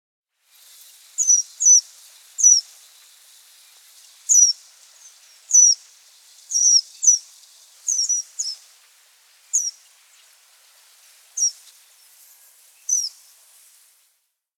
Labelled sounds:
Star Finch (Bathilda ruficauda)
- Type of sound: call
- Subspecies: clarescens
- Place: Nifold Plains, Lakefield National Park, Queensland, Australia
- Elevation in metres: 10
- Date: 2018-09-02 09:30